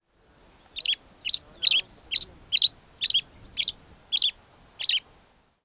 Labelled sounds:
Grey-hooded Sierra Finch (Phrygilus gayi)
- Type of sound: song
- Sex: male
- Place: Embalse El Yeso, Chile
- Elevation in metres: 2700
- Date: 2016-11-13 14:00
- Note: A male foraging on the ground and singing